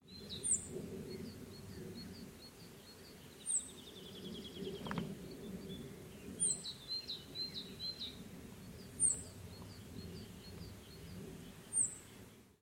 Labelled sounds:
Rock Bunting (Emberiza cia)
- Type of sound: alarm call
- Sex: male
- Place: Cetinje Municipality, Montenegro
- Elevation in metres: 750
- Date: 2018-05-07 06:00